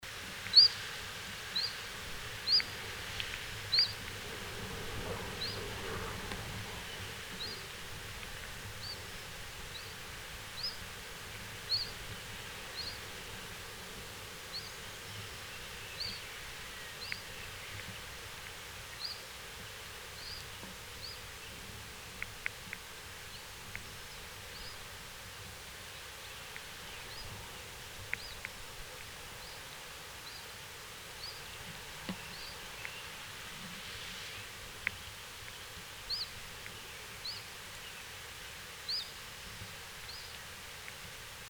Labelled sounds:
Common Chiffchaff (Phylloscopus collybita)
- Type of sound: call
- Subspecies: abietinus
- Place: Jabłonna (near Gmina Jabłonna), Legionowo County, Masovian Voivodeship, Poland
- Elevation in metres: 80
- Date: 2013-04-13 15:00
- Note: From the beginning of movement in this Year (2013-04-10) proportion of this birds is about 8 to 200